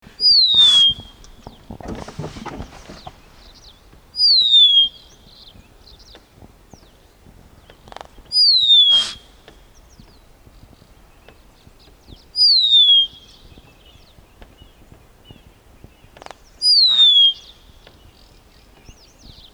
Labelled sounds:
Rufous-naped Lark (Mirafra africana)
- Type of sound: call
- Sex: male
- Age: adult
- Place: Langberg area, Jagewrsfontein, Free State, South Africa
- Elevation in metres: 1300
- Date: 2021-10-23 09:00